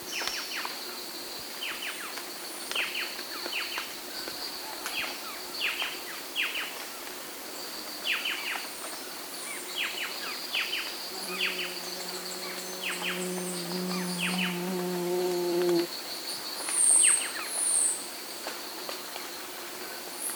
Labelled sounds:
Plain Antvireo (Dysithamnus mentalis)
- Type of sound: call